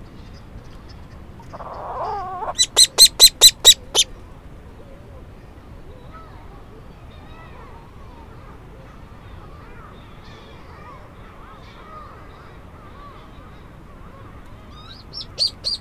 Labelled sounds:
Black-winged Petrel (Pterodroma nigripennis)
- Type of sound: call